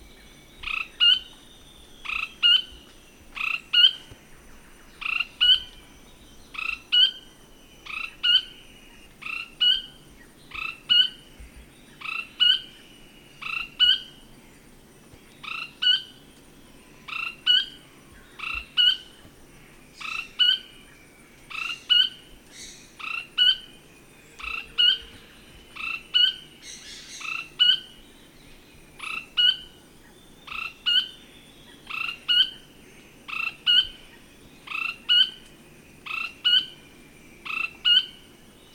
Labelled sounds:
Chestnut-throated Spinetail (Synallaxis cherriei)